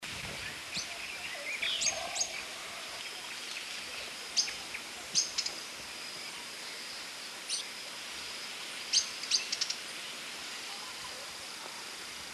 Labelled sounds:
Alagoas Tyrannulet (Phylloscartes ceciliae)
- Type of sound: begging call, call, duet, song
- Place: Serra do Ouro, Estação Ecológica de Murici, Murici, Alagoas, Brazil
- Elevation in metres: 480
- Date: 2002-10-06 7:00
- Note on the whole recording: DCB 423-10, pair with two juveniles, begging call at 1:55 and 2:19